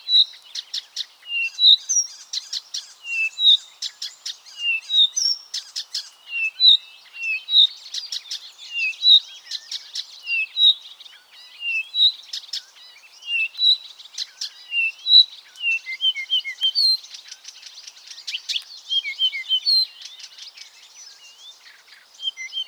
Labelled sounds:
Blyth's Reed Warbler (Acrocephalus dumetorum)
- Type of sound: song